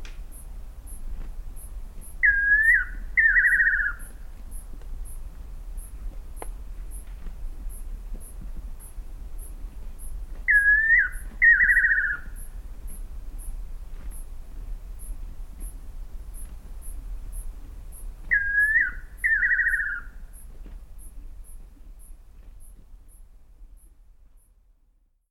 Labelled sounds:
Black-shouldered Nightjar (Caprimulgus nigriscapularis)
- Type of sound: song